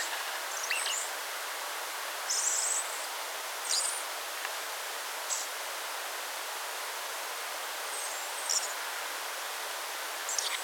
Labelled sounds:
White-throated Redstart (Phoenicurus schisticeps)
- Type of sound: subsong